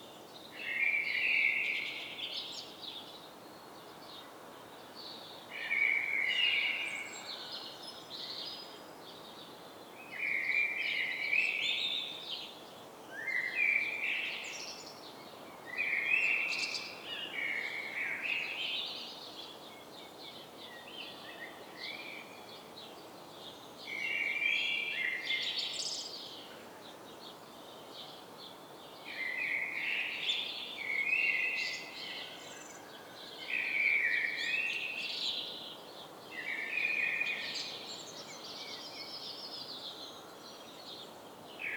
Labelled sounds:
Common Blackbird (Turdus merula)
- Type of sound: song